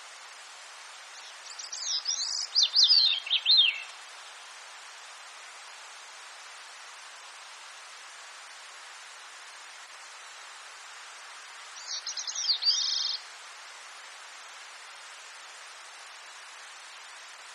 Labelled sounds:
Grey-cheeked Thrush (Catharus minimus)
- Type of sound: song